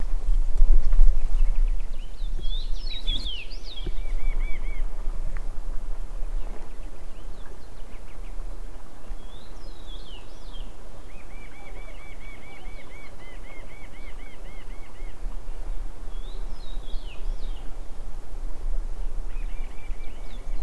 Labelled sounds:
Northern Mountain Cacique (Cacicus leucoramphus)
- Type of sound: call, song
- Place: Vereda Alfaro, San Mateo, Boyacá, Colombia
- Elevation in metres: 2900
- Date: 2019-07-06 7:35